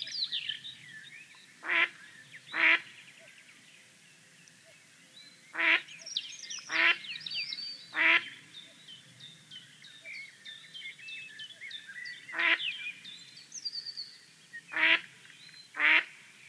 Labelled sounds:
Mallard (Anas platyrhynchos)
- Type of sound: call